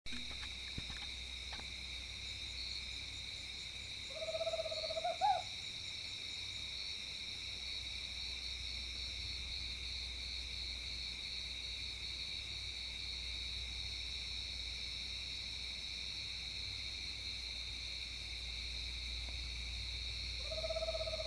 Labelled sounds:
Tropical Screech Owl (Megascops choliba)
- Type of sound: song
- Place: vereda La Unión, Quipile, Cundinamarca, Colombia
- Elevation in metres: 1500
- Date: 2009-09-08 22:45